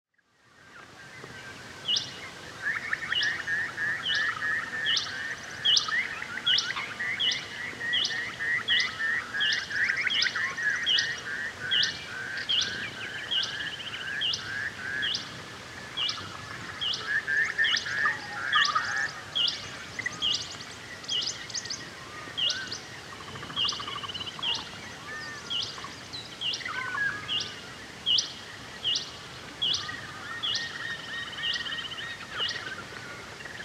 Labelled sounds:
Mulga Parrot (Psephotellus varius)
- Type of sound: call
- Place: Paroo Darling National Park, New South Wales, Australia
- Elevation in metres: 120
- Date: 2021-10-03 08:00